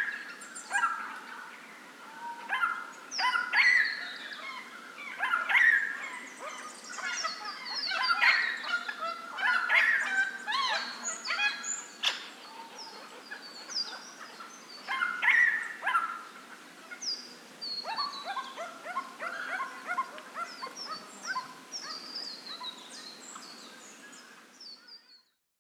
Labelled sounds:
Grey-crowned Babbler (Pomatostomus temporalis)
- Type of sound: call